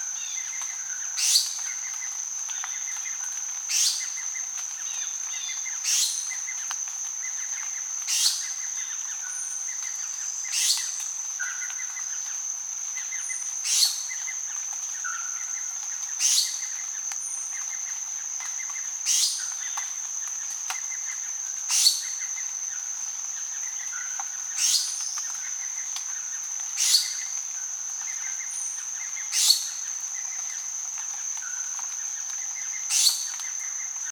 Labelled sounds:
Black-cheeked Gnateater (Conopophaga melanops)
- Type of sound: song